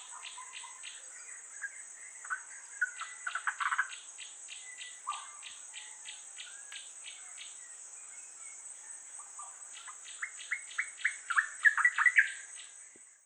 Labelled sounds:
Western Nicator (Nicator chloris)
- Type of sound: song